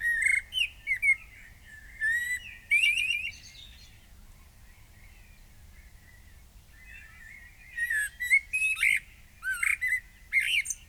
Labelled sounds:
Common Blackbird (Turdus merula)
- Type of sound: song